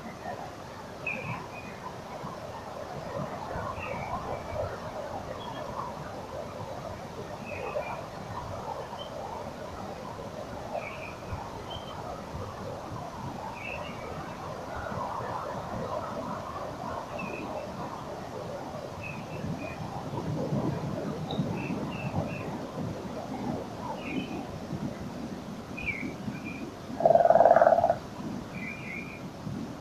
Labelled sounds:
Grey-headed Woodpecker (Picus canus)
- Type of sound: drumming